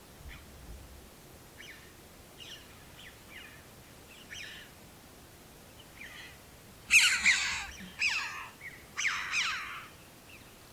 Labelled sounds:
Red-billed Chough (Pyrrhocorax pyrrhocorax)
- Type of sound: call
- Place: Ireland, Cork, County Cork
- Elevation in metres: 60
- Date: 2020-08-06 06:30